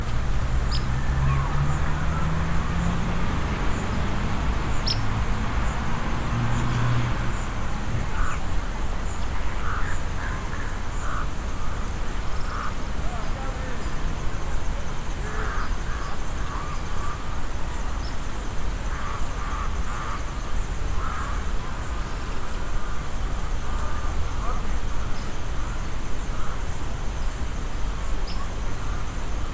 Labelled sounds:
Little Bee-eater (Merops pusillus)
- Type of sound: call
- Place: Kitwe Tailings Dam, Kitwe, Copperbelt, Zambia
- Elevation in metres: 1200
- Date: 2013-10-30 16:00
- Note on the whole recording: a few birds, some of them nesting, in the side bank of the Tailings Dam (old mining deposits)